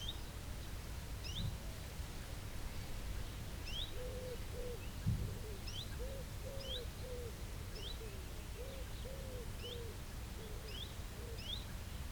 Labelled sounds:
Common Chiffchaff (Phylloscopus collybita)
- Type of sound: call